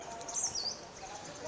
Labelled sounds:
Davison's Leaf Warbler (Phylloscopus intensior)
- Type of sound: call
- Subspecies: muleyitensis
- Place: Tambon Mon Pin, Amphoe Fang, Chang Wat Chiang Mai, Thailand
- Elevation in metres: 1500
- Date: 2009-12-20 11:00